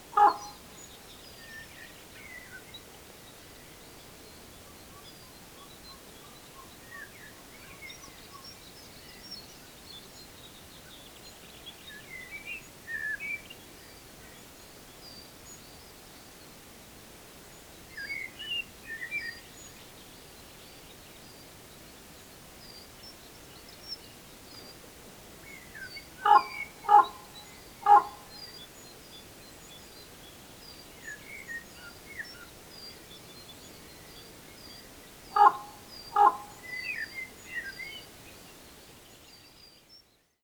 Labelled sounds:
Northern Raven (Corvus corax)